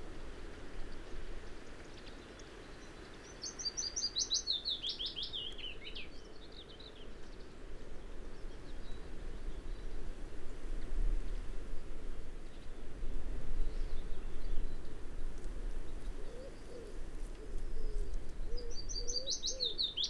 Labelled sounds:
Willow Warbler (Phylloscopus trochilus)
- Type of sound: song